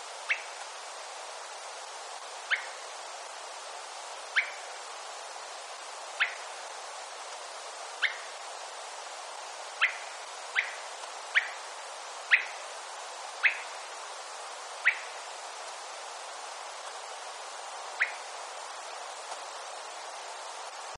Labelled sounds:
Swainson's Thrush (Catharus ustulatus)
- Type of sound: call